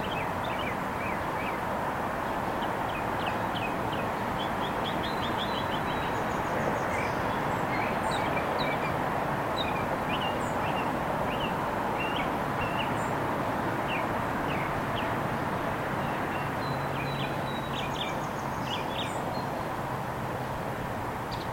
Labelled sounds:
Northern Mockingbird (Mimus polyglottos)
- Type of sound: song